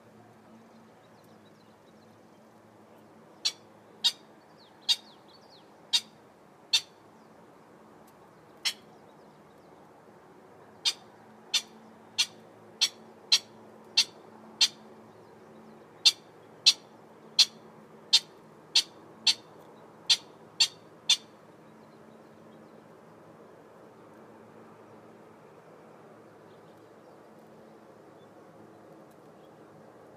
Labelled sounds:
Ridgway's Rail (Rallus obsoletus)
- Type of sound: call